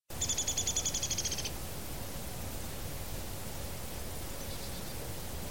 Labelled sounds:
Downy Woodpecker (Dryobates pubescens)
- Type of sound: call
- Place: Guthrie, Logan County, Oklahoma, United States
- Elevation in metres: 280
- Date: 2014-11-15 09:00
- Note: feeding on top of tree. interacting with red-bellied which drove the downy off